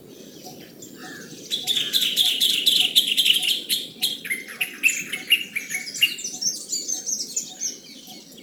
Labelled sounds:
White-browed Bulbul (Pycnonotus luteolus)
- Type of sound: call
- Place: IIT Madras, Chennai, Tamil Nadu, India
- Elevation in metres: 10
- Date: 2019-01-10 08:08